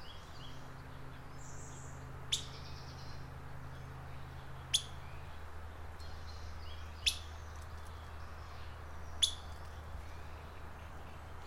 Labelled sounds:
Black-headed Grosbeak (Pheucticus melanocephalus)
- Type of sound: adult male Recorded on a Marantz PMD661 recorder using a Sennheiser ME66 microphone. playback-used:no